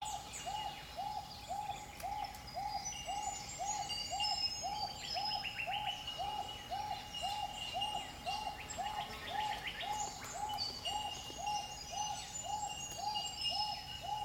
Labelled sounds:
Wonga Pigeon (Leucosarcia melanoleuca)
- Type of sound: call, song
- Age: adult
- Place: Jollys Lookout, Moreton Bay Region, Queensland, Australia
- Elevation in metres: 380
- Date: 2021-03-10 06:00
- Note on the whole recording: Bird calling in rainforest - easy to hear, difficult to see. No modification applied. Bell Miner colony present